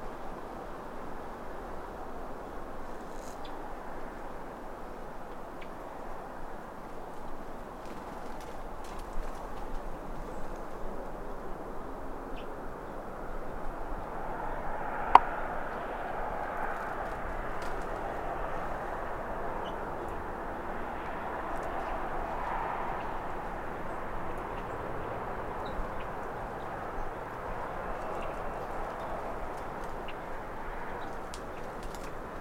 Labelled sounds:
Hermit Thrush (Catharus guttatus)
- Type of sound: call